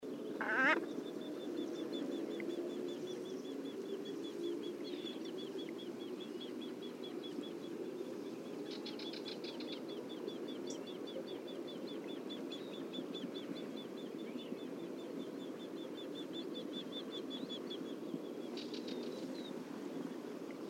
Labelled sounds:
Common Shelduck (Tadorna tadorna)
- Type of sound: flight call
- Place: Llacunes de Montral, Spain
- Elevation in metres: 240
- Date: 2018-11-10 11:30
- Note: Sylvia melanocephala at 0:08 , 0:18